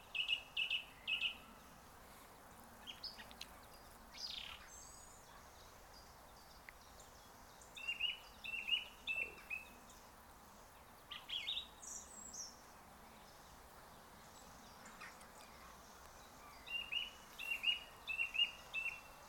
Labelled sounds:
Song Thrush (Turdus philomelos)